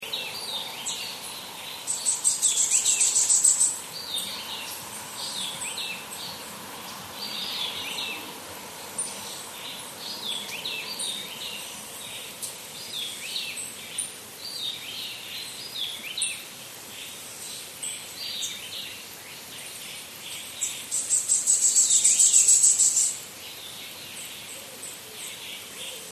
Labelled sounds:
Elfin Woods Warbler (Setophaga angelae)
- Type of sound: song
- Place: Maricao, Maricao, Maricao, Puerto Rico
- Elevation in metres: 550
- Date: 2021-04-20 09:30
- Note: Recording made by Audiomoth